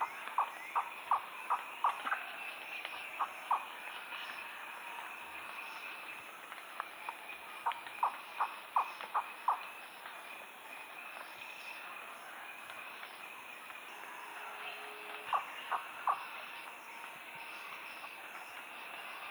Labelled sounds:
Manu Antbird (Cercomacra manu)